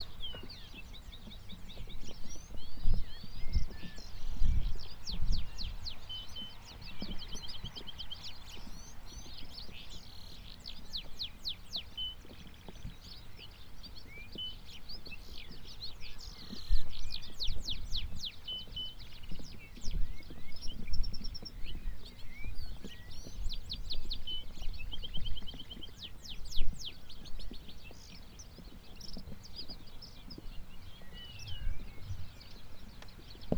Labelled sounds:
Atlantic Canary (Serinus canaria)
- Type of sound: song
- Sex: male
- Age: adult
- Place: Serra de Santiago, Praia da Vitória, Azores, Portugal
- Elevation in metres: 50
- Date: 2023-05-09 14:53